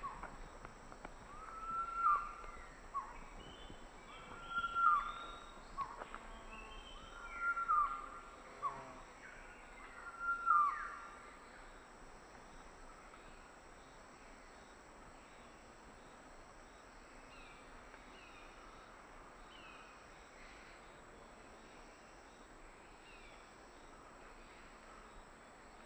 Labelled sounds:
Pavonine Quetzal (Pharomachrus pavoninus)
- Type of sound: song